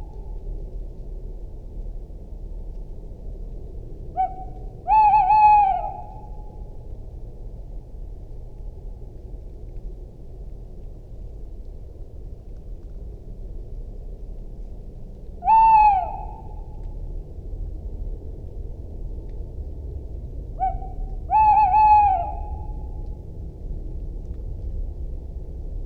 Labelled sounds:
Tawny Owl (Strix aluco)
- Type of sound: song